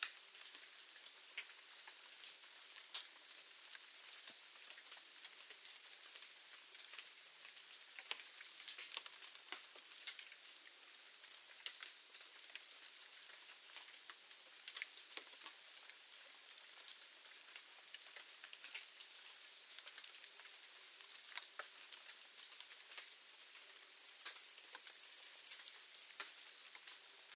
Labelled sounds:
Green-and-black Fruiteater (Pipreola riefferii)
- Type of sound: song